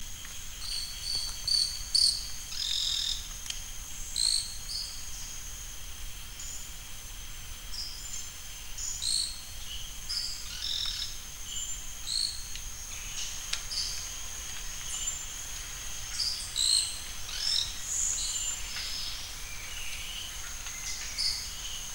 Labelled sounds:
Short-tailed Pygmy Tyrant (Myiornis ecaudatus)
- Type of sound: song?
- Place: Carajás, Salobo area, Pará, Brazil
- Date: 2005-01-21 16:00
- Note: ID certainty 100%. (Archiv. tape 357 side B track 1 seq. A)